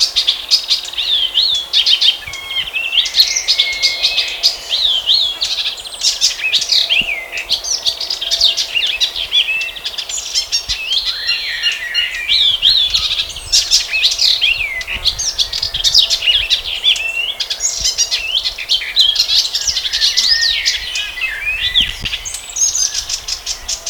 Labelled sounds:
Icterine Warbler (Hippolais icterina)
- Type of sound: song